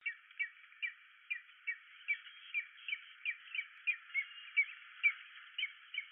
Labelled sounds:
Indian Spotted Eagle (Clanga hastata)
- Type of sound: call
- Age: adult
- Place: Belagavi, कर्नाटक, India
- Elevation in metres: 750
- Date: 2016-10-17 08:00